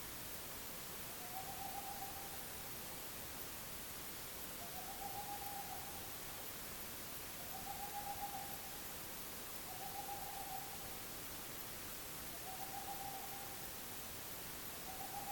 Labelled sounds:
Boreal Owl (Aegolius funereus)